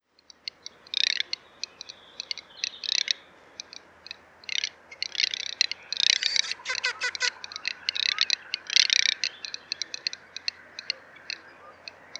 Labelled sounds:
Garganey (Spatula querquedula)
- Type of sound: call, song
- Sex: female, male
- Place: Brånsjön, Vännäs, Västerbotten County, Sweden
- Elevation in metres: 70
- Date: 2021-05-16 21:00
- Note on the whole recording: Three males eagerly engaging single female